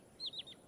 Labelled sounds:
Plain-backed Pipit (Anthus leucophrys)
- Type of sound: flight call
- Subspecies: gouldii
- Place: Assouindé, Sud-Comoé, Ivory Coast
- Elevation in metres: 10
- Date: 2016-02-14 08:00